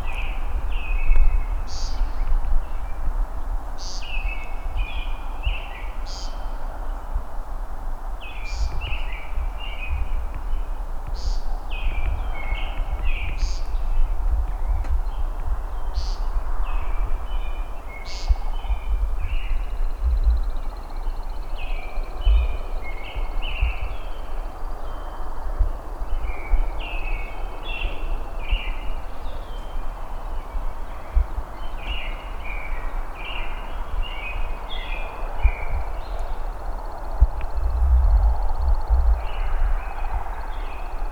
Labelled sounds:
American Woodcock (Scolopax minor)